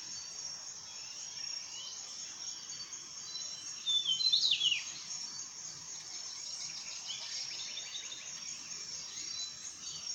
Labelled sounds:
Rufous-breasted Wren (Pheugopedius rutilus)
- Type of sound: song